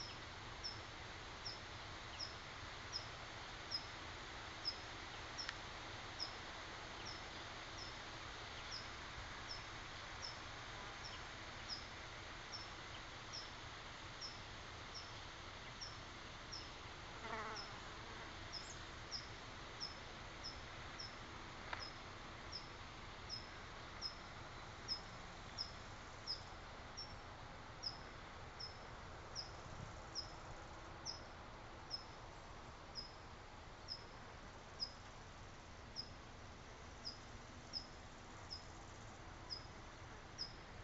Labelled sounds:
Tree Pipit (Anthus trivialis)
- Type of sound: alarm call